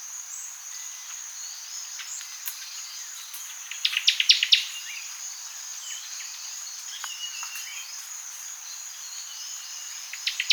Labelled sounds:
Common Newtonia (Newtonia brunneicauda)
- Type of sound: call
- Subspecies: brunneicauda
- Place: Boeny, Mahajanga Province, Madagascar
- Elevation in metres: 170
- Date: 2018-05-15 09:00